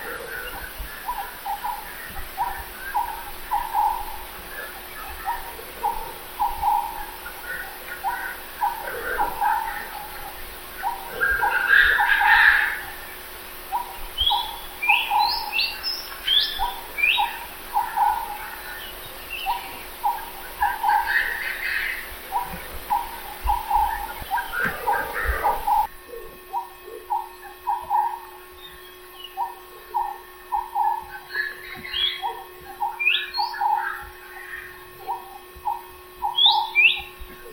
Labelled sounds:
Oriental Scops Owl (Otus sunia)
- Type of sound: song
- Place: Tmat Boey, Preah Vihear Province, Cambodia
- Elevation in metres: 70
- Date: 2015-02-08 18:00